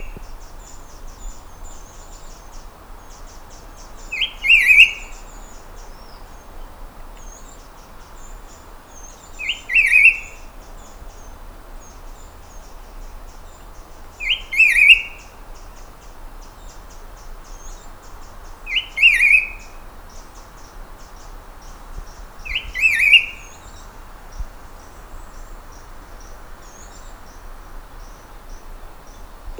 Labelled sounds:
White-whiskered Laughingthrush (Trochalopteron morrisonianum)
- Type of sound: song
- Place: Dasyueshan road, Heping District, Taiwan
- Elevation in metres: 1500
- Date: 2015-03-30 08:00
- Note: High elevation around KM50, several have identified it as this species